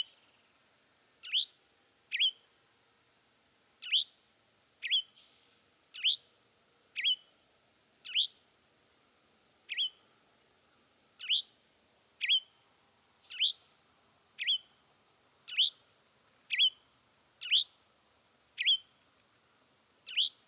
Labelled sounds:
Grey Vireo (Vireo vicinior)